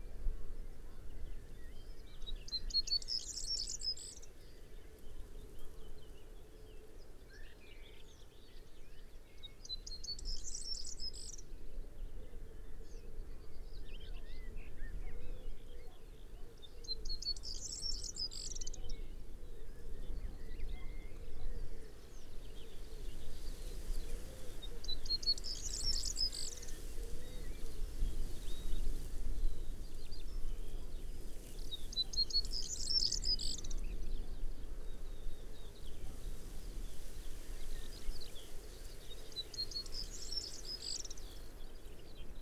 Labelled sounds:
Corn Bunting (Emberiza calandra)
- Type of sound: song